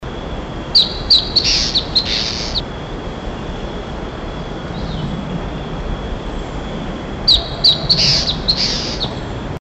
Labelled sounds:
Streak-headed Antbird (Drymophila striaticeps)
- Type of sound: song
- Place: Reserva Ibanasca, Ibagué -Tolima, Colombia
- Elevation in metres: 2400
- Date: 2006-08-23